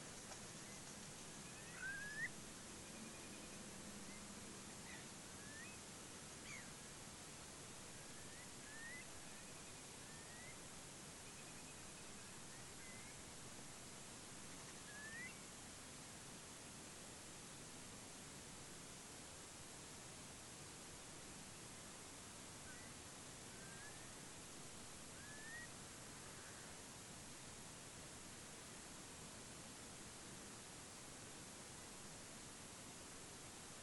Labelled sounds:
Eurasian Curlew (Numenius arquata)
- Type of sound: nocturnal flight call